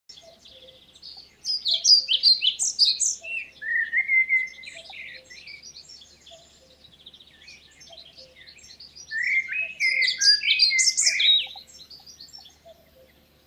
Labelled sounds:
European Pied Flycatcher (Ficedula hypoleuca)
- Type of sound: song
- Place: Oder-Spree (near Storkow (Mark)), Brandenburg, Germany
- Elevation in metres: 40
- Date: 2018-05-12 05:15